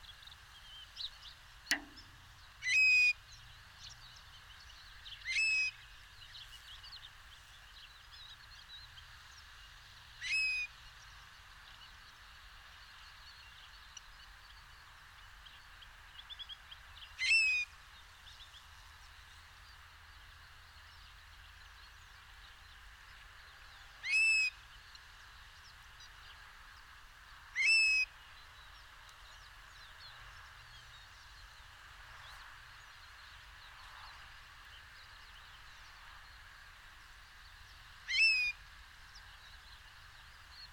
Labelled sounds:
Eurasian Stone-curlew (Burhinus oedicnemus)